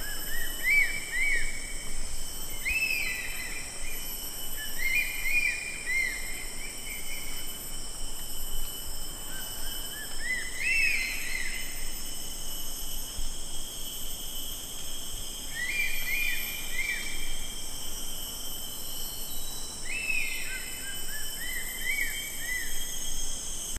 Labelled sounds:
Crested Serpent Eagle (Spilornis cheela)